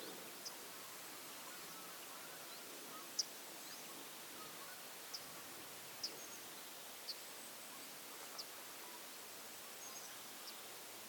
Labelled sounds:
Yellowhammer (Emberiza citrinella)
- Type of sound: flight call
- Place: Essen, Antwerpen, Vlaanderen, Belgium
- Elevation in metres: 30
- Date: 2018-10-13 08:30
- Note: Not sure about ID. Bird flying over on migration. I was thinking of a yellowhammer without the rattle they normally use in flight